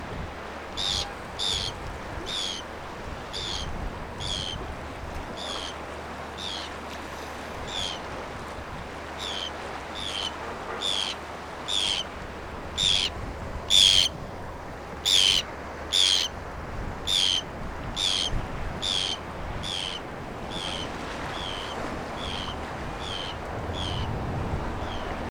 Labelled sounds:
Arctic Tern (Sterna paradisaea)
- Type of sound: flight call
- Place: North Sea, offshore, Germany
- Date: 2010-08-05
- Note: AD